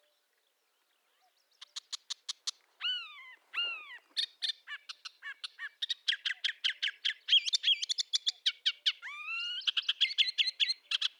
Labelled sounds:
Thick-billed Warbler (Arundinax aedon)
- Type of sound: song
- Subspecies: rufescens
- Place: Tunkinsky District, Buryatiya Republits, Russian Federation
- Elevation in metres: 700
- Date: 2013-06-08 07:30
- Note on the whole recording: Scattered young birch and rank vegetation in disused farmland. Normalised, 8dB NR, 12dB HP 800Hz